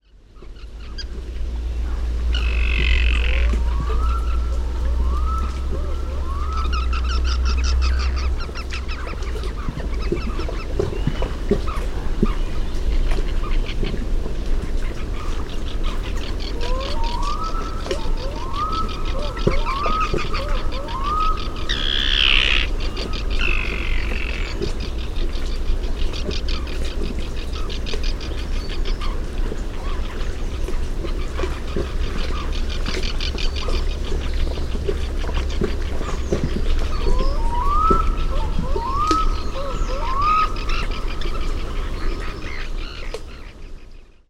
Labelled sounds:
Black-throated Loon (Gavia arctica)
- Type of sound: song
- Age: adult
- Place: Bornsjön, Salem, Stockholms län, Sweden
- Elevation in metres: 20
- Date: 2020-05-27 09:00